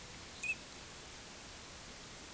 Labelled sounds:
Eurasian Teal (Anas crecca)
- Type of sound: call, flight call, nocturnal flight call
- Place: Arrondissement de Saumur (near Parnay), Maine-et-Loire, Pays de la Loire, France
- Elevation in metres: 30
- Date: 2023-10-30 04:24